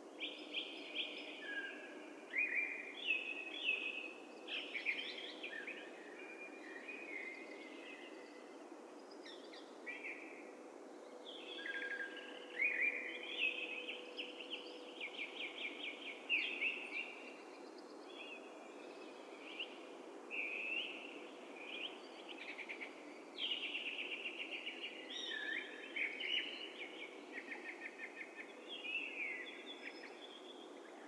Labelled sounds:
Chinese Blackbird (Turdus mandarinus)
- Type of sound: dawn song